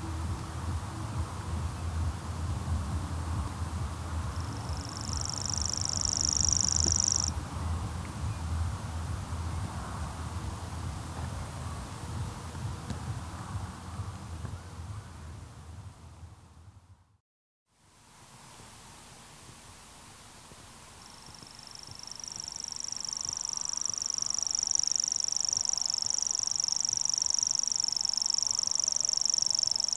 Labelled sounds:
Common Grasshopper Warbler (Locustella naevia)
- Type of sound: song